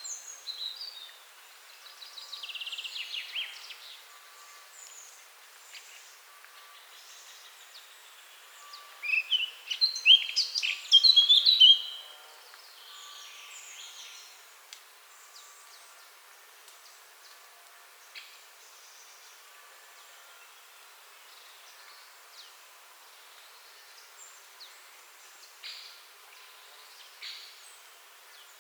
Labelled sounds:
Eurasian Blackcap (Sylvia atricapilla)
- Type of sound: song